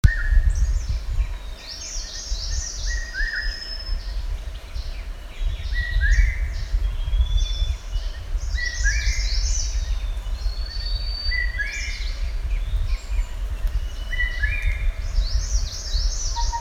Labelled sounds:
Large Hawk-Cuckoo (Hierococcyx sparverioides)
- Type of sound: song
- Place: KM 34.5 Trail, Doi Inthanon National Park, Thailand
- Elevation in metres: 1600
- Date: 2019-01-14 09:00